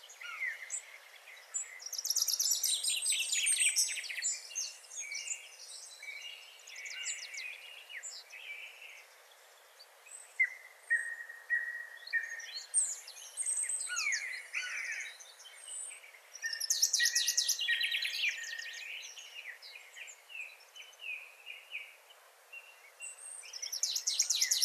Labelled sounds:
Greater Spotted Eagle (Clanga clanga)